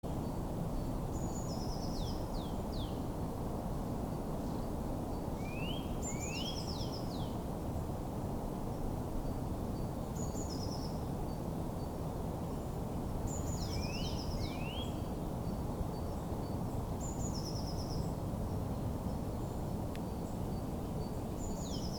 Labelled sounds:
Eurasian Blue Tit (Cyanistes caeruleus)
- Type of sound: song
- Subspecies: orientalis
- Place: Cheboksary, gorod Cheboksary, Республика Чувашская - Чувашия, Russian Federation
- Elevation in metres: 190
- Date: 2015-03-27 10:00